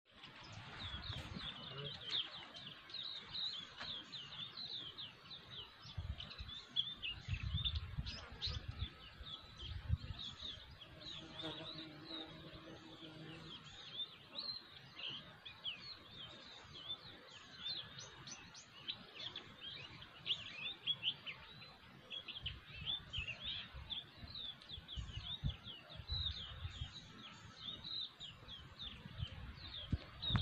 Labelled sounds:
Pale White-eye (Zosterops flavilateralis)
- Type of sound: imitation, song, mimicry/imitation
- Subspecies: flavilateralis
- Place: Loitokitok forest near the outward bound school, Kenya
- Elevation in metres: 1800
- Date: 2020-11-06 15:18